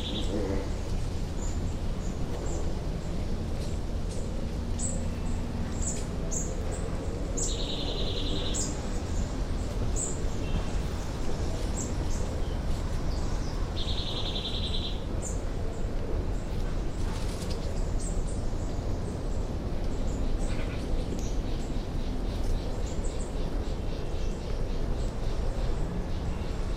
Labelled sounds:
San Andres Vireo (Vireo caribaeus)
- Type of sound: song